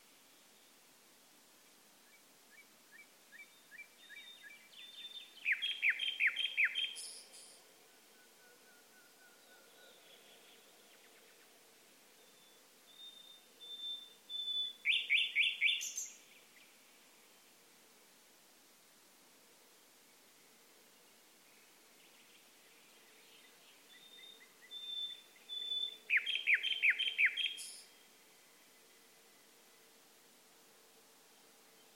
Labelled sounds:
Common Nightingale (Luscinia megarhynchos)
- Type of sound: song